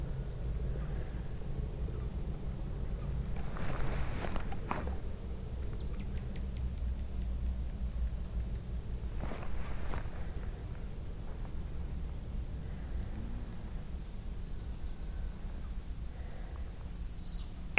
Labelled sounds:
Buff-winged Starfrontlet (Coeligena lutetiae)
- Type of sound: call
- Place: Manantial track, Cerro Blanco Reserve, 8km WSW Otavalo, Imbabura Province, Ecuador
- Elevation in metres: 3200
- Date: 2016-12-01 08:30